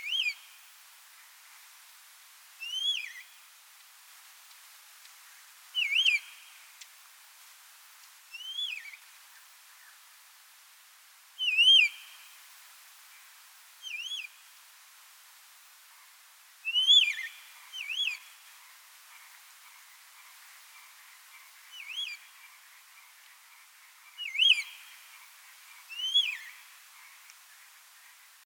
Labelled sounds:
Tristram's Starling (Onychognathus tristramii)
- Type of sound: song